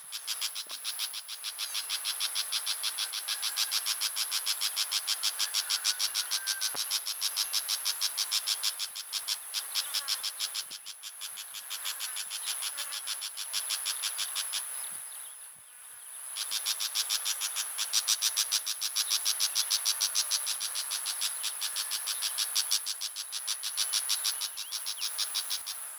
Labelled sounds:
Brown Shrike (Lanius cristatus)
- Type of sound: alarm call
- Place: That Luang Tai, Vientiane Prefecture, Laos
- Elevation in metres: 170
- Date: 2020-04-15 09:30
- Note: Single bird seemingly alarming extensively, for unknown reason (predator?)